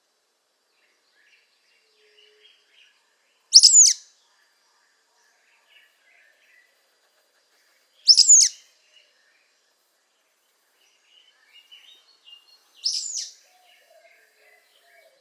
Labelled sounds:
Sulphur-bellied Flycatcher (Myiodynastes luteiventris)
- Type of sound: call